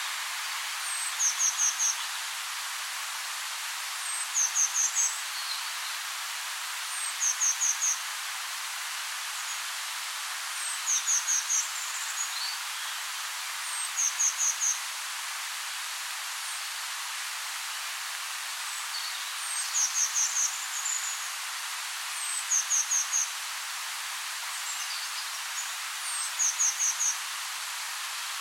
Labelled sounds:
Eurasian Blue Tit (Cyanistes caeruleus)
- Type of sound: song
- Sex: male
- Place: Gemeinde Schlins (near Schlins), Feldkirch, Vorarlberg, Austria
- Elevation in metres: 500
- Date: 2021-03-05 07:30
- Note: an atypical song for some minutes from a twig of an old oak tree , at the same time constantly moving its head (this recording), then after some seconds silence switching to normal song (XC626405), recording with my Smart Phone Handy